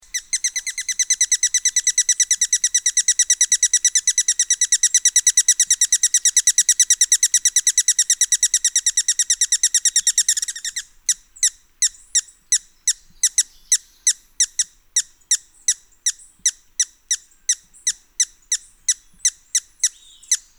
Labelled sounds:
Fiery-throated Hummingbird (Panterpe insignis)
- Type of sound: call
- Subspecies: insignis
- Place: Parque Nacional Tapanti, La Esperanza entrance, Cartago, Costa Rica
- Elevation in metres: 2700
- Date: 2011-02-09 07:50
- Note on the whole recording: natural vocalization; the faster calls given while the bird was hovering in front of me, the slower paced ones given once it had perched. Bird seemed alarmed by my presence